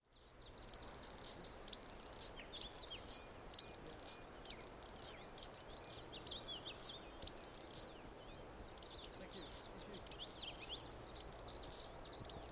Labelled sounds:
Spotted Bush Warbler (Locustella thoracica)
- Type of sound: song
- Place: Wolong-Balangshan Rd, tunnel area, Sichuan, China
- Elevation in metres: 3500
- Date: 2015-05-28 07:30
- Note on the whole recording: Bird singing down slope then taped in and seen very closely, singing strongly from top of low straggling bush on the slope just below the tunnel